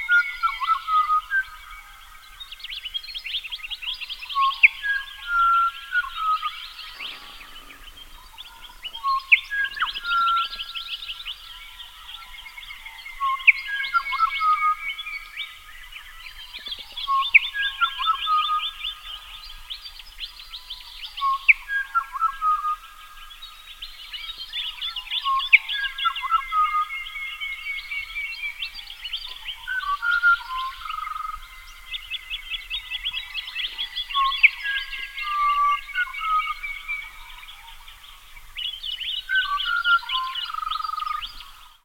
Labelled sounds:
Pied Butcherbird (Cracticus nigrogularis)